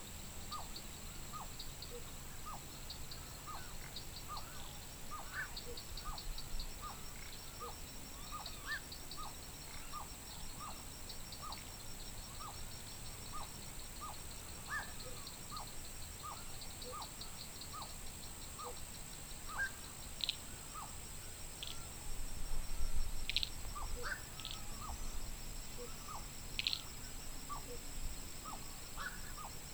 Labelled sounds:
Stripe-backed Bittern (Ixobrychus involucris)
- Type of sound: song